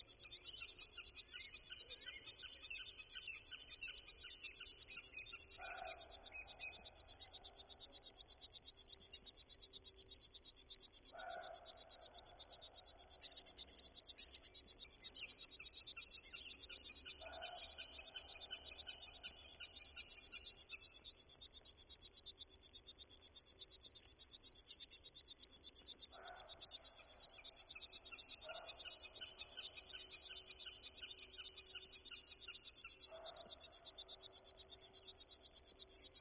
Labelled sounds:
River Warbler (Locustella fluviatilis)
- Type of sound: song